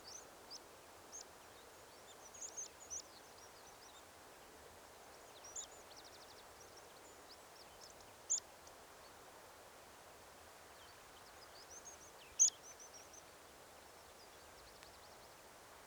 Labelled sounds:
Meadow Pipit (Anthus pratensis)
- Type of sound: flight call
- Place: Armorique Natural Regional Park (near Ouessant), Finistère, Bretagne, France
- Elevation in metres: 30
- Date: 2018-10-30 09:00